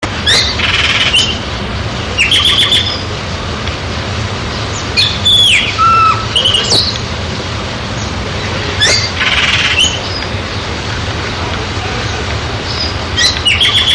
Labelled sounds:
Austral Blackbird (Curaeus curaeus)
- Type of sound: song
- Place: Facultad de Veterinaria, Universidad de Chile, La Pintana, Santiago., Chile
- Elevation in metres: 600
- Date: 2002-11-25 00:04